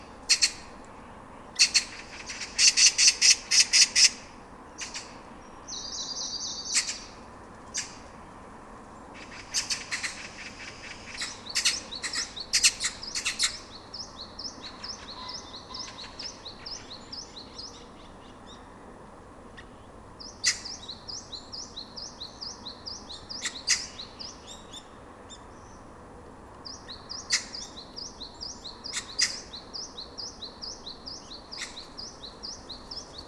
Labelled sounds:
Oriental Magpie (Pica serica)
- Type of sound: call
- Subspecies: anderssoni
- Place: Wolpyeong-dong area, West Daejeon, South Korea
- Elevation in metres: 80
- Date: 2014-04-23 08:30